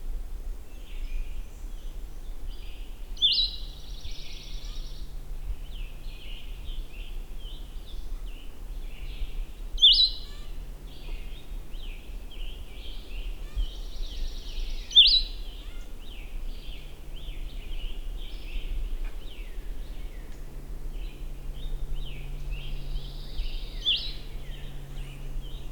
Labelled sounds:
Blue-headed Vireo (Vireo solitarius)
- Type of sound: call, song
- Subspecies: alticola
- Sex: male
- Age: adult
- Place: Mountain Springs Rd., Bankhead National Forest, Lawrence County, Alabama, United States
- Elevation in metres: 300
- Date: 2022-04-22 09:30
- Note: Nest Song - This is the repeated phrase "judi" that the male gives when approaching the active nest with eggs